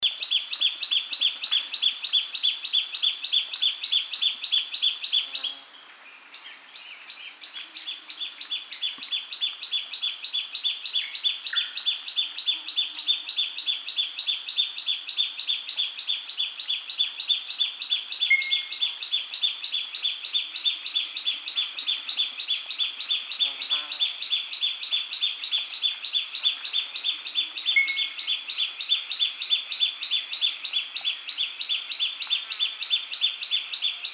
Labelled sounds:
Little Spiderhunter (Arachnothera longirostra)
- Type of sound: song
- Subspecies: cinireicollis
- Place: North Siberut, Kepulauan Mentawai, West Sumatra, Indonesia
- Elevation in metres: 50
- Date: 2019-08-23 07:42